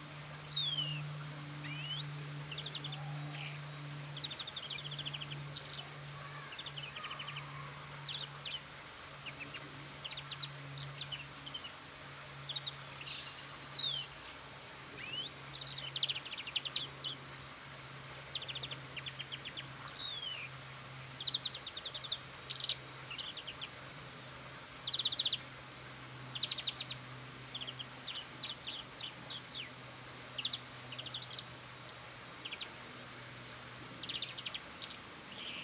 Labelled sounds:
European Greenfinch (Chloris chloris)
- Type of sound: song